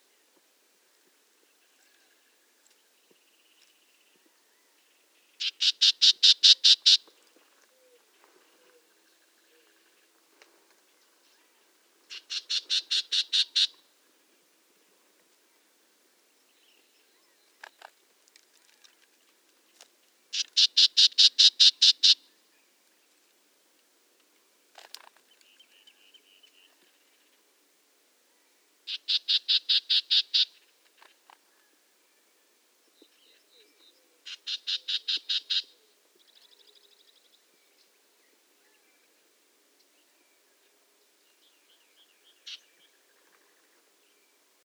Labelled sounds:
Black-tailed Gnatcatcher (Polioptila melanura)